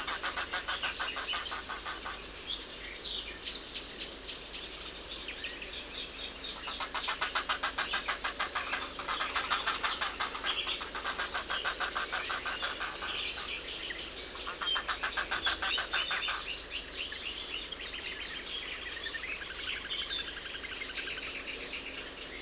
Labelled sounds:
Grey Heron (Ardea cinerea)
- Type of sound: call